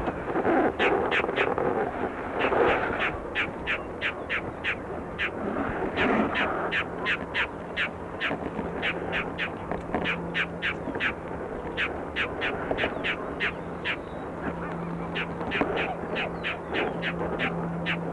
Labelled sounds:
Apolinar's Wren (Cistothorus apolinari)
- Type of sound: call